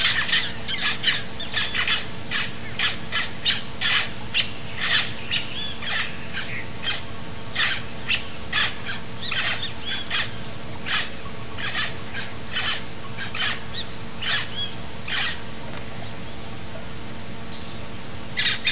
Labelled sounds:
Scarlet-throated Tanager (Compsothraupis loricata)